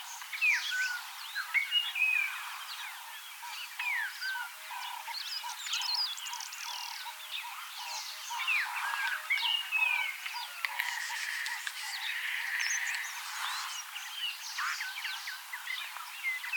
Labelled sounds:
Black-crowned Tchagra (Tchagra senegalus)
- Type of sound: song